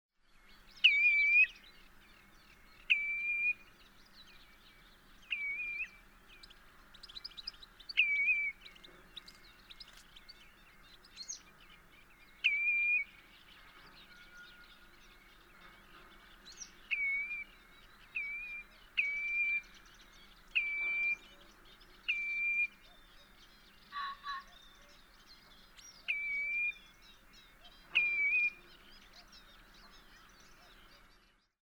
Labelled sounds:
Common Redshank (Tringa totanus)
- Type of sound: call
- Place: Beveren, Oost-Vlaanderen, Vlaanderen, Belgium
- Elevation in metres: 0
- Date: 2021-05-01 07:30